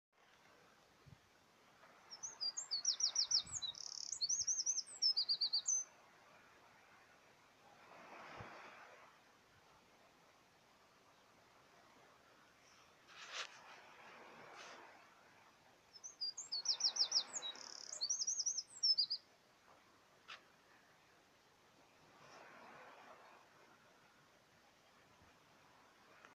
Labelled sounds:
Eurasian Wren (Troglodytes troglodytes)
- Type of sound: song
- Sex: male
- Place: Saint-Quay-Portrieux, Côtes-d'Armor, Bretagne, France
- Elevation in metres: 10
- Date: 2016-04-24 15:00